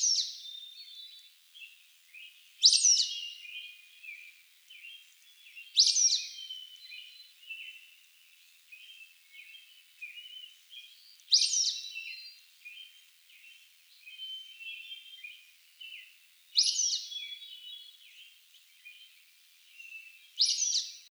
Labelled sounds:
Sulphur-bellied Flycatcher (Myiodynastes luteiventris)
- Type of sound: call